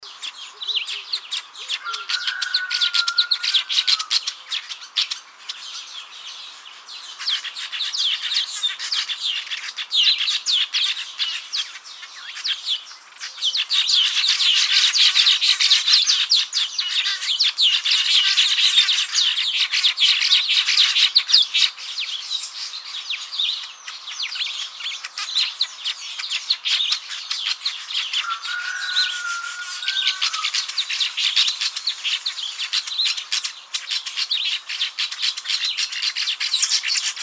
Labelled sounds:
Cape Weaver (Ploceus capensis)
- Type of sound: call, song
- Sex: male
- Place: Khwa-Itu reception, Swartland Local Municipality, West Coast DC, Western Cape, South Africa
- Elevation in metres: 190
- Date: 2019-10-20 11:10
- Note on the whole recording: Song and calls at a colony. Mostly males vocalising